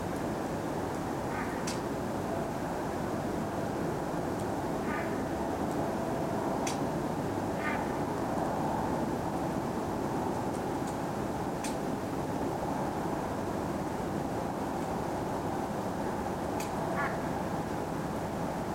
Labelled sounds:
Brant Goose (Branta bernicla)
- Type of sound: nocturnal flight call
- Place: Dunkerque, Nord, Hauts-de-France, France
- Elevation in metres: 10
- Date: 2020-11-07 01:35